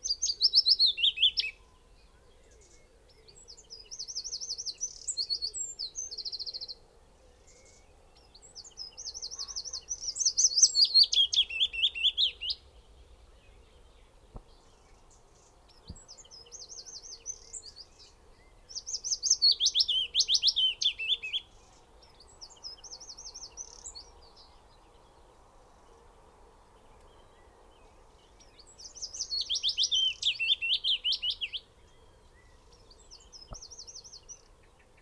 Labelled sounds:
Willow Warbler (Phylloscopus trochilus)
- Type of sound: song